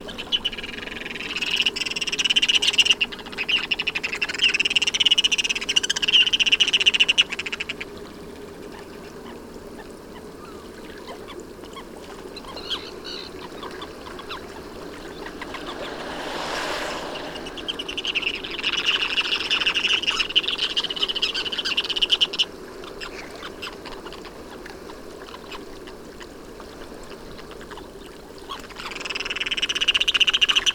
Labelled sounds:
Ruddy Turnstone (Arenaria interpres)
- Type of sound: call
- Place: ORPI Flots Bleus Immo (near Le Croisic), Loire-Atlantique, Pays de la Loire, France
- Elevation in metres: 10
- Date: 2016-08-01 07:30
- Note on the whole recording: Recorded with Tascam DR05 and amplified parabole Wildtronics, mono model - Normalized with Audacity - Filter Bass - 44 - LE CROISIC, port - Sea side, on rocks - 01/08/2016 7h45 AM